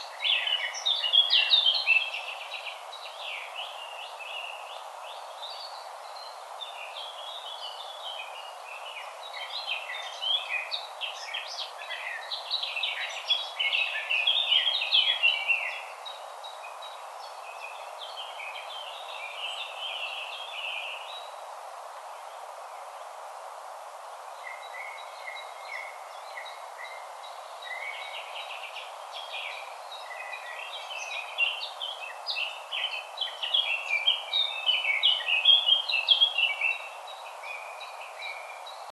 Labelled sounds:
Eurasian Blackcap (Sylvia atricapilla)
- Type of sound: song